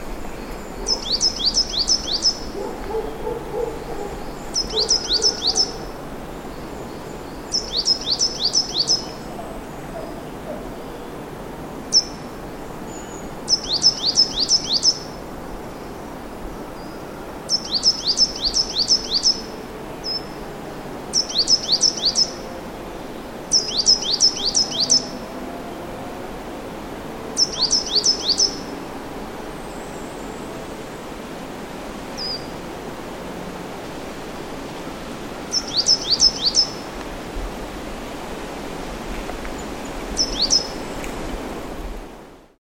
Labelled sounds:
Coal Tit (Periparus ater)
- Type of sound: song